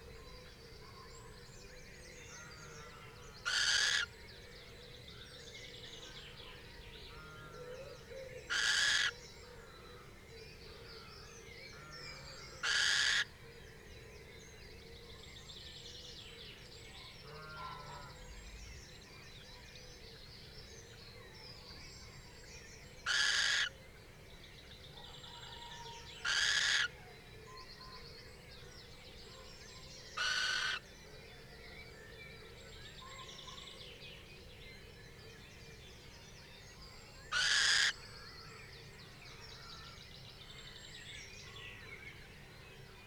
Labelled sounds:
Little Owl (Athene noctua)
- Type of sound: call